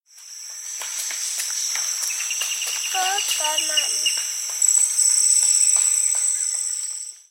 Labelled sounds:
Yellow-billed Jacamar (Galbula albirostris)
- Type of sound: call
- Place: Montsinéry, sentier du bagne des Annamites, French Guiana
- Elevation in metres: 20
- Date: 2019-07-29 09:00